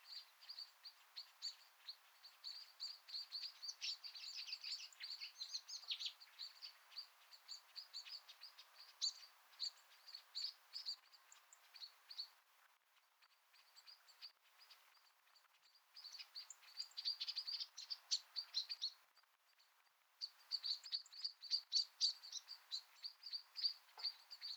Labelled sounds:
Common Blackbird (Turdus merula)
- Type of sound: call